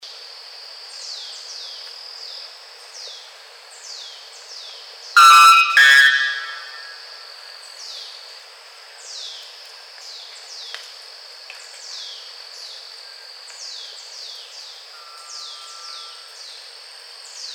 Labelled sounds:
White Bellbird (Procnias albus)
- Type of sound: song
- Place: Saul, Mount Galbao, French Guiana
- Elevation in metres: 380
- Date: 2012-10-31 15:42